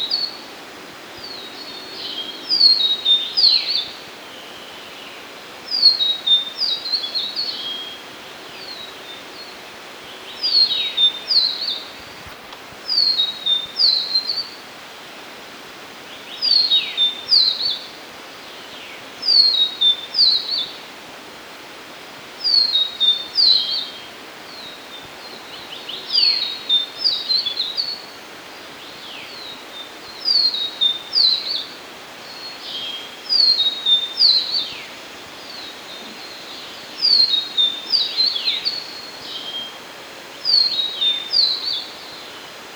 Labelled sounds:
Taiwan Vivid Niltava (Niltava vivida)
- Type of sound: song